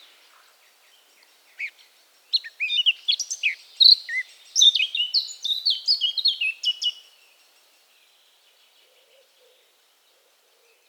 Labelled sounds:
Eurasian Blackcap (Sylvia atricapilla)
- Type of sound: song
- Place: Landkreis Vorpommern-Greifswald (near Greifswald), Mecklenburg-Vorpommern, Germany
- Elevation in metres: 20
- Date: 2021-06-06 08:20
- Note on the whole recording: Bird sat in an ash tree, about 8m over ground; Tascam DR-100 MKiii + 40cm parabola; wav: 48kHz 24bit; 1m38s; mp3: 320kHz, HP 1000Hz 12dB; 1m38s